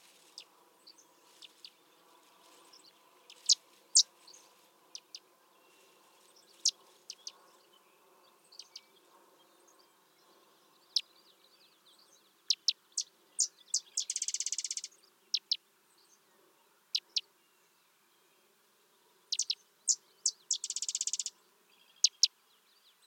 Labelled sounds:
Sedge Wren (Cistothorus stellaris)